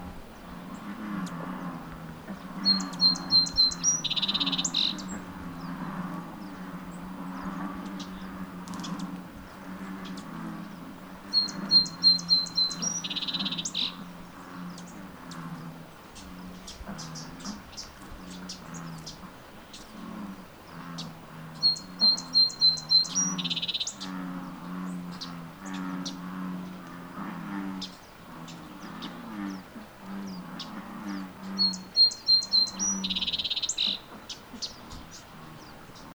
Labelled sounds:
Song Sparrow (Melospiza melodia)
- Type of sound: song